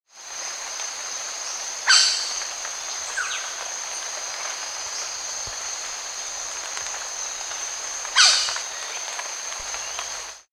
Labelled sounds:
Black-necked Red Cotinga (Phoenicircus nigricollis)
- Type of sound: call
- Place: Explornapo, Loreto, Peru
- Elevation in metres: 120
- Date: 2010-07-26 8:00